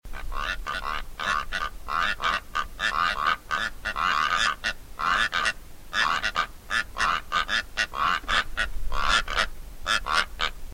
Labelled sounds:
Karoo Korhaan (Eupodotis vigorsii)
- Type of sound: call
- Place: Graaff-Reinet, Western District, Eastern Cape, South Africa
- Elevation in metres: 800
- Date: 2016-05-21 05:00